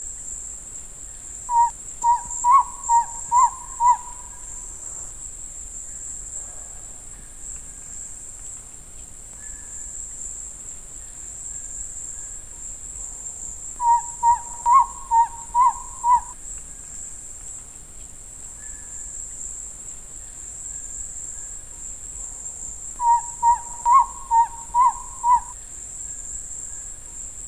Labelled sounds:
Spotted Antpitta (Hylopezus macularius)
- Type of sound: song
- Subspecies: macularius
- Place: Km 73 area, Bolivar 100 -, Venezuela
- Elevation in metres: 200
- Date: 1993-11-15 09:30